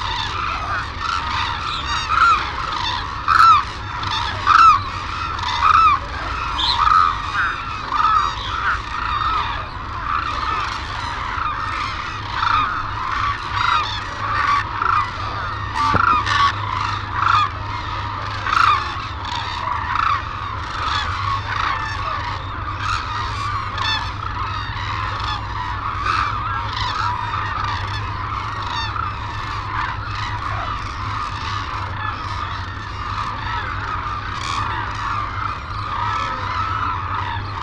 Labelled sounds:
Hooded Crane (Grus monacha)